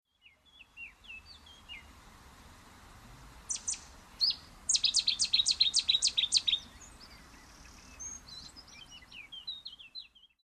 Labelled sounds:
Cetti's Warbler (Cettia cetti)
- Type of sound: song
- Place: Sítio de Cabanas, São Vicente, Braga, Braga, Portugal
- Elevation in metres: 150
- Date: 2017-04-07 11:53